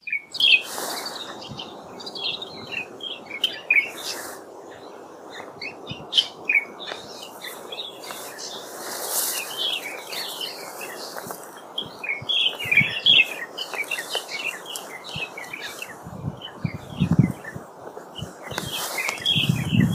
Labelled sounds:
Blunt-winged Warbler (Acrocephalus concinens)
- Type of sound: song
- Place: Dongyin, Lienjiang, Taiwan, Taiwan
- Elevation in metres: 20
- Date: 2018-04-01 07:30
- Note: Song of a reed warbler. Bird seen on the next day of this recording. File edited with Audacity in order to lower the background sound, yet the song of the bird is still not really loud